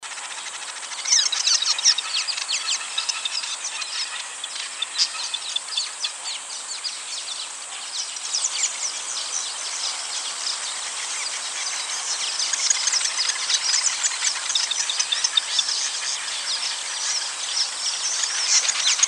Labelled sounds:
Eastern Golden Weaver (Ploceus subaureus)
- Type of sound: call, song
- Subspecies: aureoflavus
- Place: Makindu (Hunter's Lodge), Kenya
- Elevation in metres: 950
- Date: 2018-11-30 11:45
- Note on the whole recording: Calling near nests at a colony. These birds sounded distinctly different to me to other birdsI have seen in the region and I strongly suspect that there might be cryptic species among the Eastern Golden Weaver